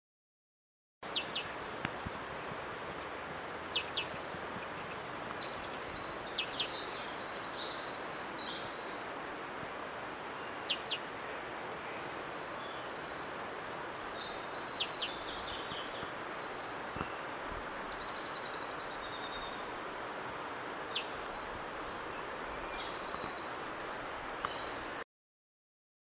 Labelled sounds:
Great Tit (Parus major)
- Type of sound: call
- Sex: male
- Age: adult
- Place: Poznań, Poznań, Wielkopolskie, Poland
- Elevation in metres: 70
- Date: 2021-04-03 08:00